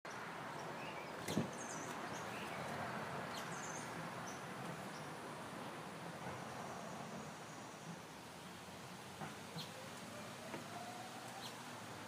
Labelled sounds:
House Finch (Haemorhous mexicanus)
- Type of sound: call
- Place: Yorktown (near Yorktown Heights), Westchester County, New York, United States
- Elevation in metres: 130
- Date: 2014-07-12 08:30
- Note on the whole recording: Two males and a female calling before flying off. American Goldfinch, Tufted Titmouse and Cardinal all in the area, may be heard in the recording